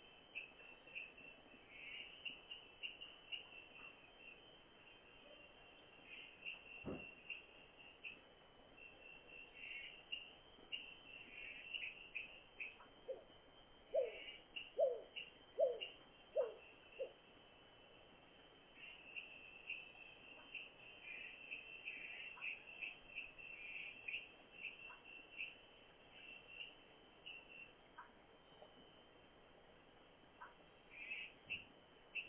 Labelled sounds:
Mottled Owl (Strix virgata)
- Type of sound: song